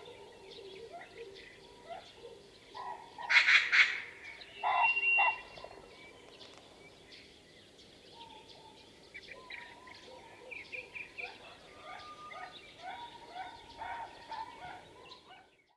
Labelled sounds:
White's Thrush (Zoothera aurea)
- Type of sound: song